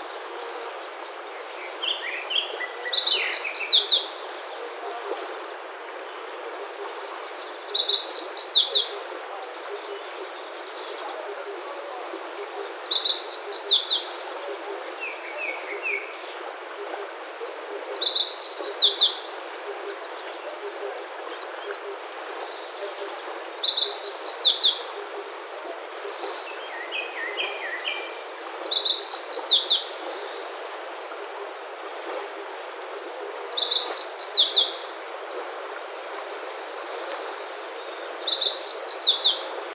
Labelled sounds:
Tristram's Bunting (Emberiza tristrami)
- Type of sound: song